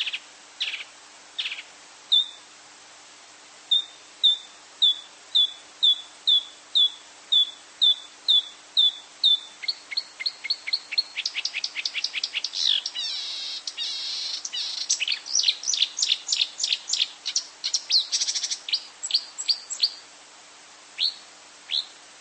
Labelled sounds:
Marsh Warbler (Acrocephalus palustris)
- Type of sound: song